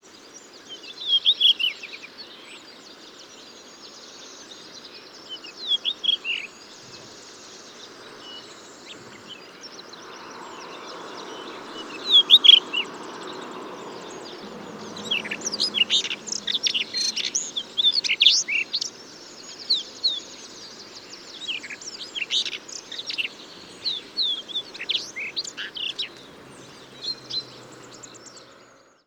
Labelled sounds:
Blue Rock Thrush (Monticola solitarius)
- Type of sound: song
- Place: PN de Monfrague, Extremadura, Spain
- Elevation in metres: 280
- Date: 2013-04-03 09:24